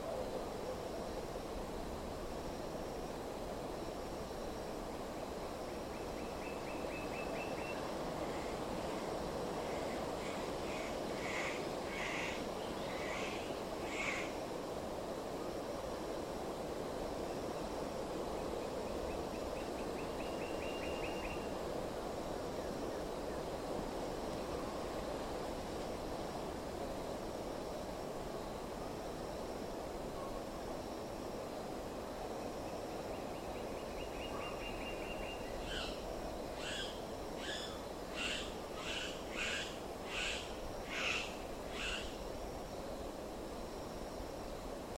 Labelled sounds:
Greater Lophorina (Lophorina superba)
- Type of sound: call